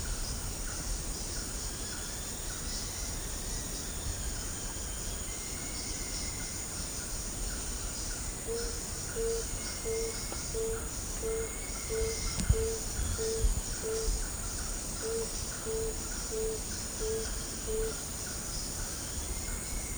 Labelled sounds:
Five-colored Barbet (Capito quinticolor)
- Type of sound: song